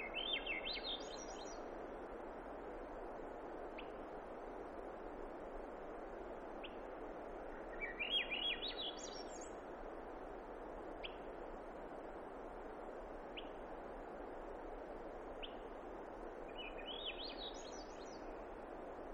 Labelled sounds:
Swainson's Thrush (Catharus ustulatus)
- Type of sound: song